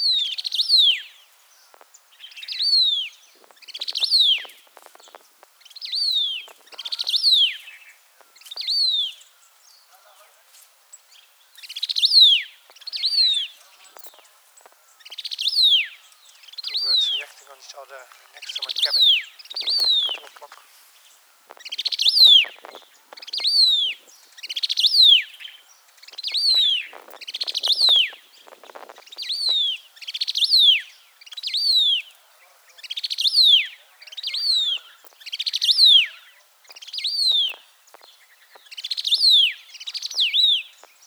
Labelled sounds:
Streaked Laughingthrush (Trochalopteron lineatum)